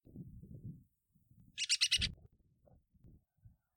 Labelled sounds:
Ladder-backed Woodpecker (Dryobates scalaris)
- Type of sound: call
- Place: Hidden Valley Campground, Joshua Tree National Park, California, United States
- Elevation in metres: 1300
- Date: 2017-04-29 17:00